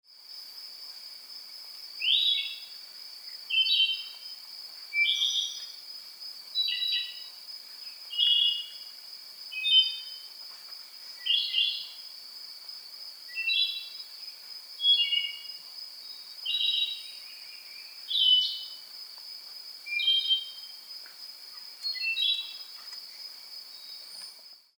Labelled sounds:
Andean Solitaire (Myadestes ralloides)
- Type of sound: song
- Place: RNA Arrierito Antioqueño, Anorí, Antioquia, Colombia
- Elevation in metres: 1800
- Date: 2017-01-23 17:36